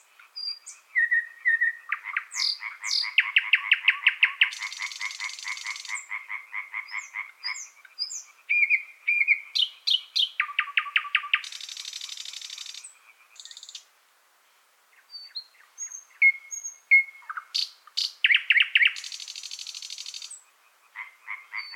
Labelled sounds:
Thrush Nightingale (Luscinia luscinia)
- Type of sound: song